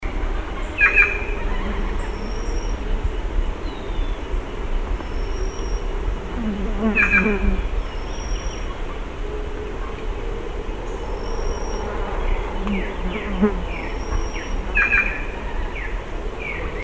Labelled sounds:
Black-chested Jay (Cyanocorax affinis)
- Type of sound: song
- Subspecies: affinis
- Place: Colombia Reserva Los Besotes_Vereda Los Besotes (Cerro Los Besotes), municipio Valledupar, Cesar, Colombia
- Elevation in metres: 470
- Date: 2001-05-24 07:00